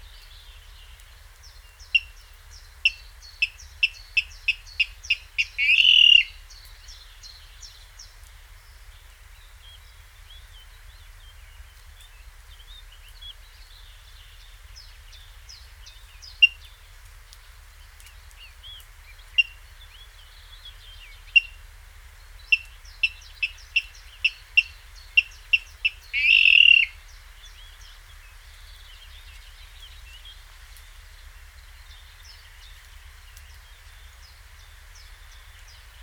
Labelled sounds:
Water Rail (Rallus aquaticus)
- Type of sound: call